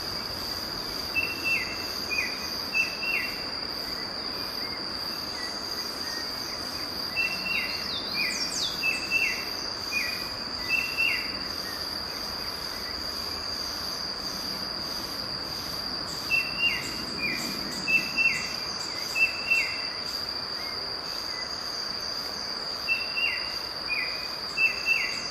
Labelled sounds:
Red-crowned Ant Tanager (Habia rubica)
- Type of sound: song
- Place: PN Iguacu, Parana state, Brazil
- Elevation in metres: 220
- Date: 2023-11-21 5:34